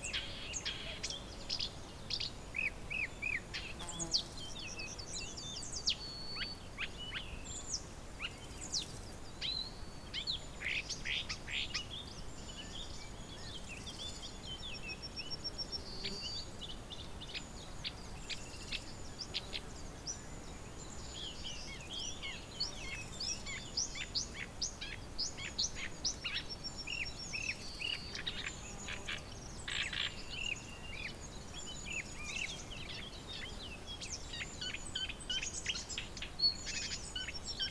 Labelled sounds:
Marsh Warbler (Acrocephalus palustris)
- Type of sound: song